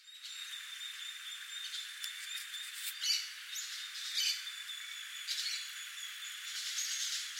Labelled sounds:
Orange-chinned Parakeet (Brotogeris jugularis)
- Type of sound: call
- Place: Playa Flamingo, Guanacaste, Costa Rica
- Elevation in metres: 0
- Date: 2015-03-25 06:00
- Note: Uploaded wrong song/call. Not sure what this is raptor perhaps.\ Forum IDed this recording as Orange-Chinned Parakeet with possible Great-tailed Grackle giving repetitive call